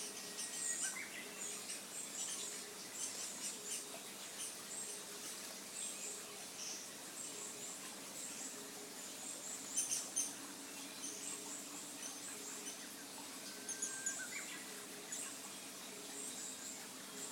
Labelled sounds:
Japanese Pygmy Woodpecker (Yungipicus kizuki)
- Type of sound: call, song
- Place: Towada, Aomori, Japan
- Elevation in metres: 440
- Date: 2014-06-30 09:30
- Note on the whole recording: I did see the birds flying around but for sure I could not say what they were as they were far away. Binoculars was not good enough to see the birds clearly. WP: from forum: "The main species is Japanese pygmy woodpecker (Yungipicus kizuki) (call). Background particularly after 0:21 call of varied tit (Sittiparus varius). And of course, Japanese bush warbler (Horornis diphone) and jungle crow (Corvus macrorhynchos)."